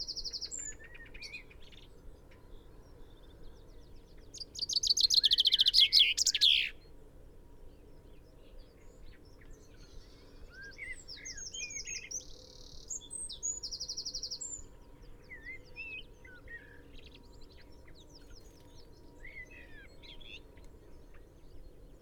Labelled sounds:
Common Chaffinch (Fringilla coelebs)